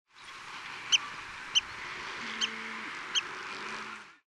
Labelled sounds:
Marsh Sandpiper (Tringa stagnatilis)
- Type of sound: call
- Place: Sululta plain, Ethiopia
- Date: 2015-11-30 10:00